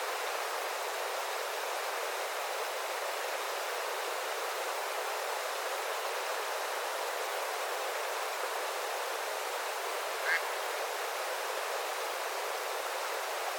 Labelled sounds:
Mallard (Anas platyrhynchos)
- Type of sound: call